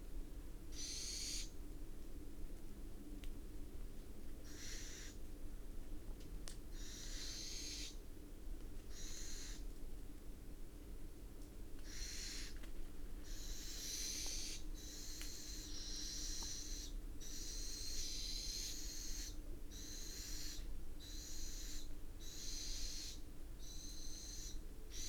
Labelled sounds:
Little Owl (Athene noctua)
- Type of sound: call